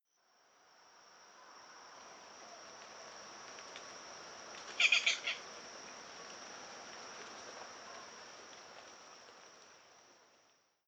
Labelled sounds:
Little Bittern (Ixobrychus minutus)
- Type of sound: alarm call
- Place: Achaia, Western Greece, Peloponnisos Dytiki Ellada ke Ionio, Greece
- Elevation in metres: 0
- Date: 2017-08-06 04:00